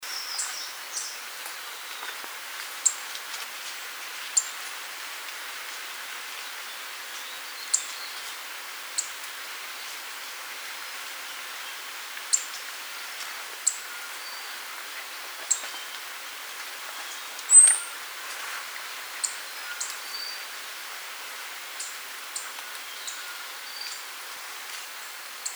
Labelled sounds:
Crimson-crowned Flowerpecker (Dicaeum nehrkorni)
- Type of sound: call
- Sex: male
- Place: Sulawesi, Lore Lindu, mid levels, Anaso Trail, North Lore, Poso, Indonesia
- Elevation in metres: 2100
- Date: 2014-10-01 09:30